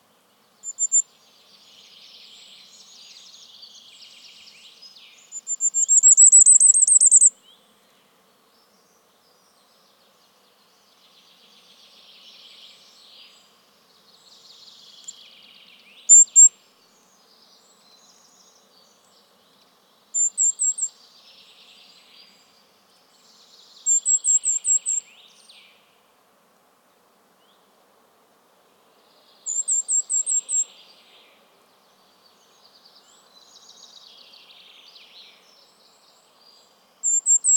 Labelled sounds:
Common Firecrest (Regulus ignicapilla)